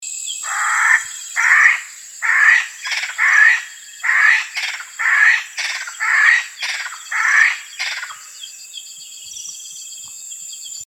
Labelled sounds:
Ahanta Spurfowl (Pternistis ahantensis)
- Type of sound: song
- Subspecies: ahantensis
- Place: Ankasa NR, Ghana
- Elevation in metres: 100
- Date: 2016-04-11